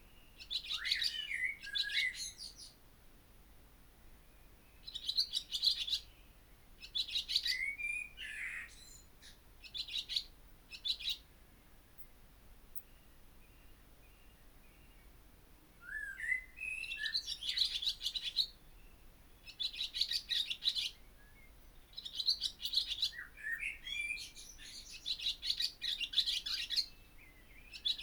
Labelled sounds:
Barn Swallow (Hirundo rustica)
- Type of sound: song